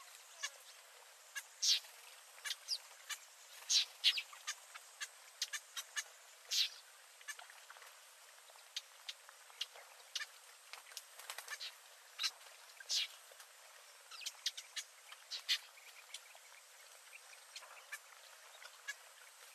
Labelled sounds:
Black-headed Weaver (Ploceus melanocephalus)